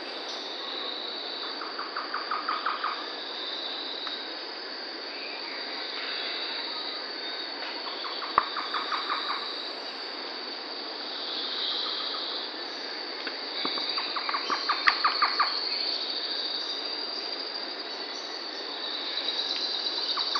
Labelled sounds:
Orange-breasted Trogon (Harpactes oreskios)
- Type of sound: song